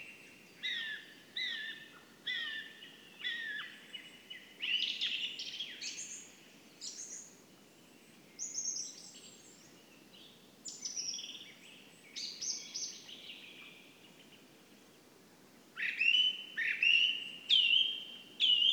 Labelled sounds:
Song Thrush (Turdus philomelos)
- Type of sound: song